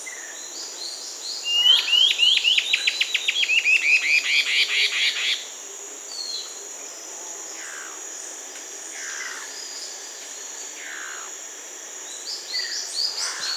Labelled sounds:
White-cheeked Antbird (Gymnopithys leucaspis)
- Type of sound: song
- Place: Reserva Natural La Isla Escondida, Orito, Putumayo, Colombia
- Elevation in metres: 850
- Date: 2018-12-30 08:30
- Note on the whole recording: At an antswarm, after playback of it's own song